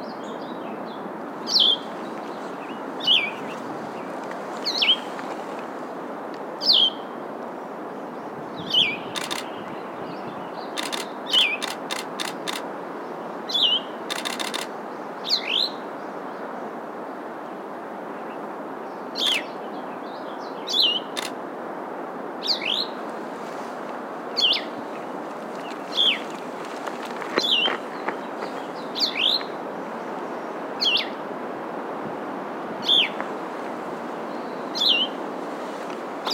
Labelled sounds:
Cassin's Vireo (Vireo cassinii)
- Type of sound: song